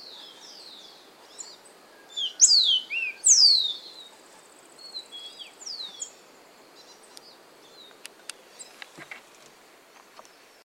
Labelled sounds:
Rufous-collared Sparrow (Zonotrichia capensis)
- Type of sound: song